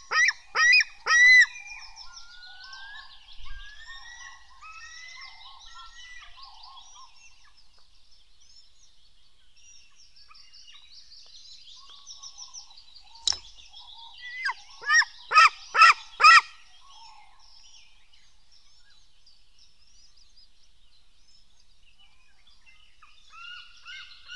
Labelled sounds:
White-tailed Eagle (Haliaeetus albicilla)
- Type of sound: begging call